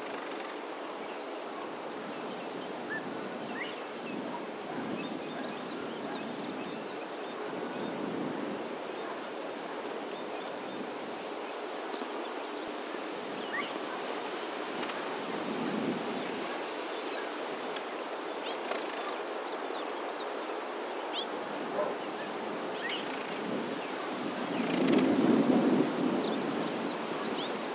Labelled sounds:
Hooded Oriole (Icterus cucullatus)